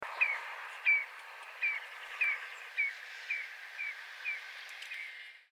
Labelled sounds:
Eurasian Dotterel (Charadrius morinellus)
- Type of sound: flight call
- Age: juvenile
- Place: Gmina Iłowo-Osada (near Narzym), Działdowo County, Warmian-Masurian Voivodeship, Poland
- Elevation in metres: 160
- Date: 2016-09-13 08:00
- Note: During migration. Habitat: farmland